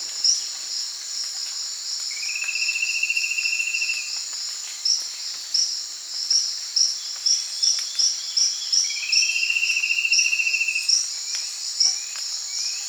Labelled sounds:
Trilling Gnatwren (Ramphocaenus melanurus)
- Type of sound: song